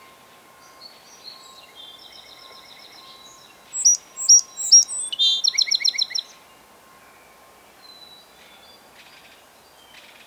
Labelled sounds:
Song Sparrow (Melospiza melodia)
- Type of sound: song